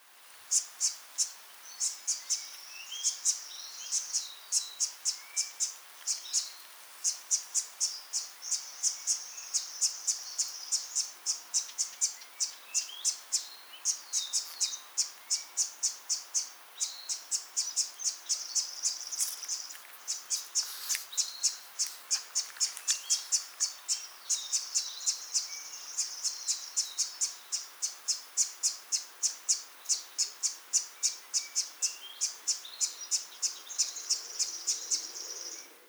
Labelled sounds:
Eastern Double-collared Sunbird (Cinnyris mediocris)
- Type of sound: call, song
- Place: Kijabe (forest remnant), Kenya
- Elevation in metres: 2600
- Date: 2018-09-09 14:45
- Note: Male calling and shortly singing while feeding on edge of track